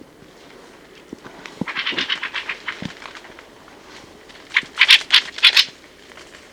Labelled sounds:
Fieldfare (Turdus pilaris)
- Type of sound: flight call
- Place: Armorique Natural Regional Park (near Ouessant), Finistère, Bretagne, France
- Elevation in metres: 30
- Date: 2018-11-01 09:00